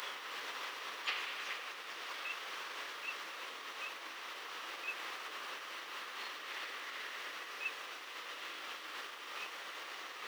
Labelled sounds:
Eurasian Teal (Anas crecca)
- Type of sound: nocturnal flight call
- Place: Plaça Vila VNG - Catalunya, Spain
- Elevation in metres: 20
- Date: 2023-03-13 23:30